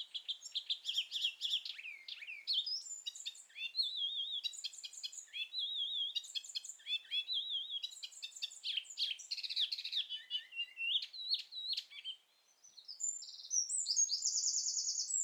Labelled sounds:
Icterine Warbler (Hippolais icterina)
- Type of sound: song